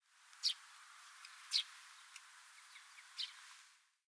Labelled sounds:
Eurasian Tree Sparrow (Passer montanus)
- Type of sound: song
- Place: Zuidelijke Polders, Lissewege, Belgium
- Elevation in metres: 0
- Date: 2022-05-22 08:08